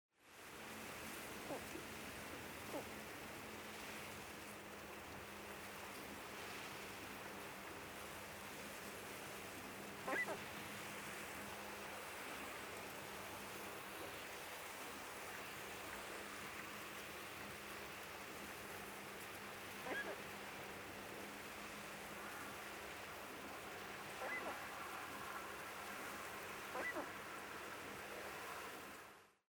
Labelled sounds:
Sharp-tailed Grouse (Tympanuchus phasianellus)
- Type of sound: call
- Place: Sax-Zim Bog, grassland area, St. Louis County, Minnesota, United States
- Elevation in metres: 400
- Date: 2014-10-15 17:32
- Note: calls from foraging birds in grass, loud aircraft imperfectly edited out since frequencies overlapped